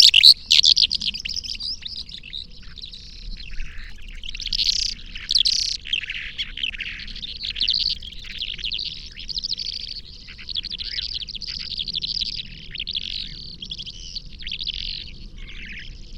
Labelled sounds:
Calandra Lark (Melanocorypha calandra)